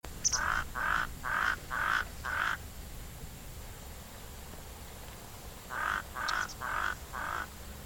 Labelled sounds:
Brown-necked Raven (Corvus ruficollis)
- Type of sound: call
- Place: Dhofar Governorate, Oman
- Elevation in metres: 130
- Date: 2023-10-28 06:30
- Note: Display call of a bird perched on a date-palm. HPF 500 Hz, -6dB. +12dB